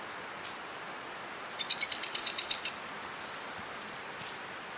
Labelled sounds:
Buff-fronted Foliage-gleaner (Dendroma rufa)
- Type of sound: song
- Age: adult
- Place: Estrada Gerhard Gumz, Jaraguá do Sul, Santa Catarina, Brazil
- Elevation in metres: 240
- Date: 2022-05-14 10:18